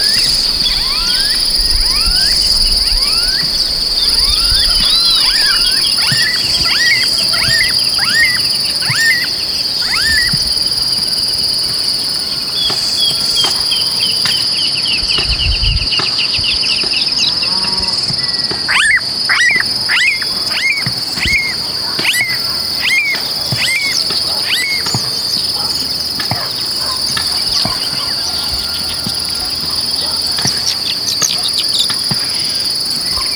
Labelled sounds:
Smooth-billed Ani (Crotophaga ani)
- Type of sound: alarm call, song
- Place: Carlos Pellegrini, Corrientes, Argentina
- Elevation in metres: 70
- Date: 2017-03-29 07:30
- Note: Un poco sucia la grabacion debido a hombres podando un arbol A bit dirty recording due to men pruning a tree